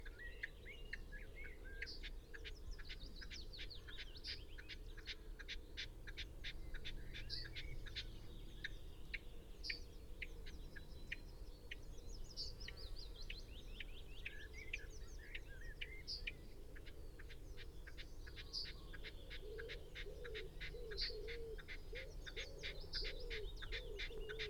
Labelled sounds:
Red-legged Partridge (Alectoris rufa)
- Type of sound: call
- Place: Ryedale District (near West Lutton), North Yorkshire, England, United Kingdom
- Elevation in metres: 100
- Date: 2016-05-08 07:30